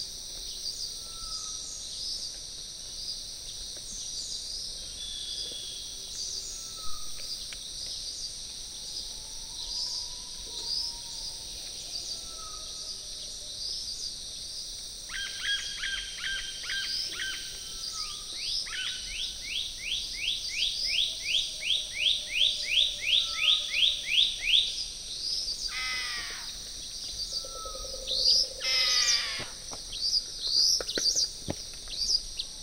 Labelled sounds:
Rufous Paradise Flycatcher (Terpsiphone cinnamomea)
- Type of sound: song